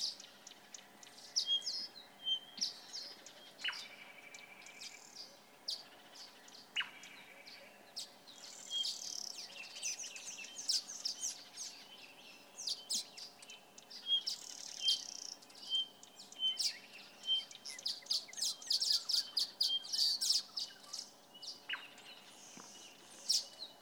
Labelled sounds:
Southern Masked Weaver (Ploceus velatus)
- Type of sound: song